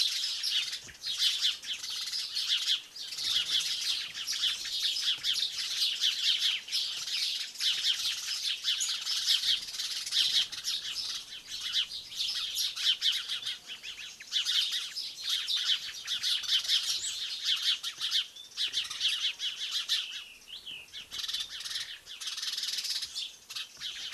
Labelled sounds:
House Sparrow (Passer domesticus)